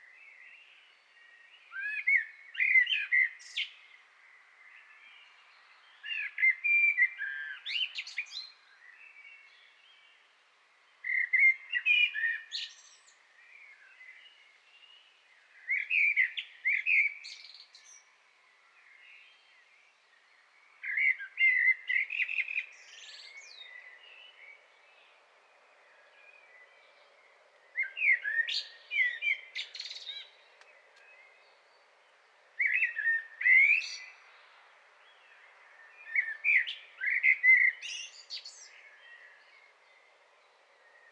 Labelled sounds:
Common Blackbird (Turdus merula)
- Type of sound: song